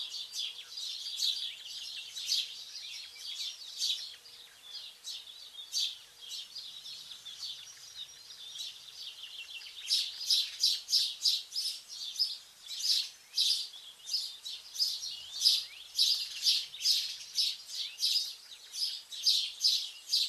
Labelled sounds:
House Sparrow (Passer domesticus)